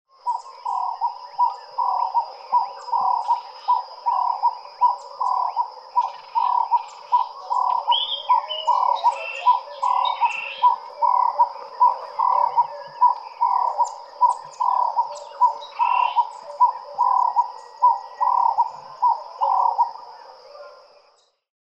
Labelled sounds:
Ring-necked Dove (Streptopelia capicola)
- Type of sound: song
- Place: Chiengi-Kaputa road, Luapula province, Zambia
- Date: 2016-09-20 07:00